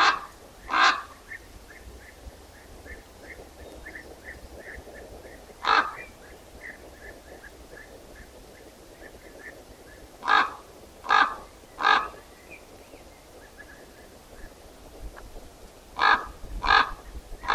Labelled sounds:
Northern Raven (Corvus corax)
- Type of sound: call